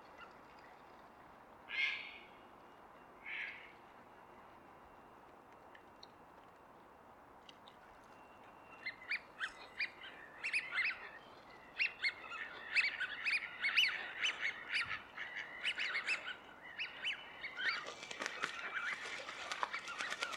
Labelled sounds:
Eurasian Wigeon (Mareca penelope)
- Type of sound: call